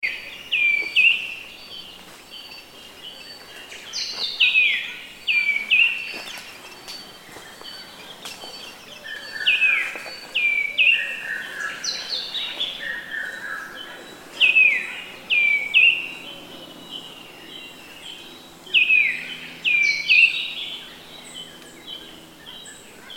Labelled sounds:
African Emerald Cuckoo (Chrysococcyx cupreus)
- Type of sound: song
- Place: Dlinza Forest Nature Reserve, Kwazulu-Natal, South Africa
- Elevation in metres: 550
- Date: 2018-12-29 8:01
- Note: also a few species in the background